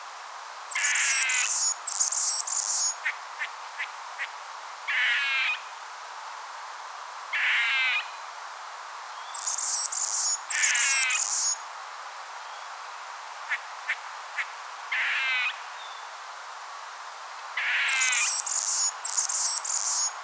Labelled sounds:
Anna's Hummingbird (Calypte anna)
- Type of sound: song
- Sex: male
- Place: 2310 North Wygant Street, North Portland, Multnomah County, Oregon, United States
- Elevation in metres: 60
- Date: 2020-04-17 06:59